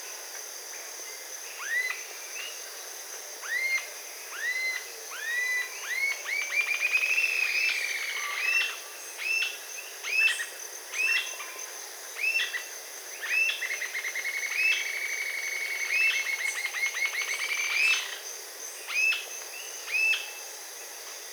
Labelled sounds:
Bluish-fronted Jacamar (Galbula cyanescens)
- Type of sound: duet
- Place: Quebrada Mishquiyacu, Moyobamba, San Martin, Peru
- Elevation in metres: 1100
- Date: 2023-11-03 07:30